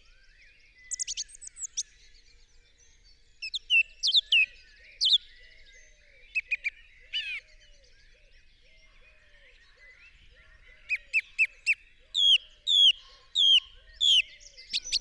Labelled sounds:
Song Thrush (Turdus philomelos)
- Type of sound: song